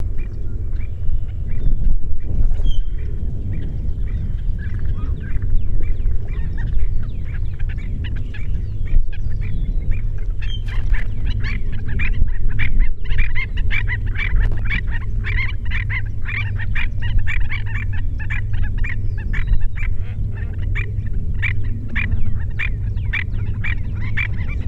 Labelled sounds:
Black-necked Stilt (Himantopus mexicanus)
- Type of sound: flight call
- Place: Bell City, Cameron Parish, Louisiana, United States
- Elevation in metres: 0
- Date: 2024-03-02 09:30
- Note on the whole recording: Unmodified recording made as recordist stood near a brushy area facing the shallow pool behind the Cameron Prairie Visitor Center. Numerous waterbirds were standing and foraging in the pool. The bird that was recorded came flying from one end of the pool toward the opposite end, where several Black-necked Stilts were foraging. The volume of its voice increases and becomes very loud and sounds agitated. It was flying alone, but was probably answered by others. It was still flying near the end of the recording -- I never saw it land